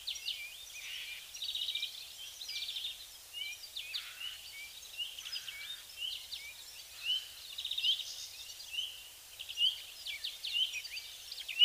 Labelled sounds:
Black-winged Kite (Elanus caeruleus)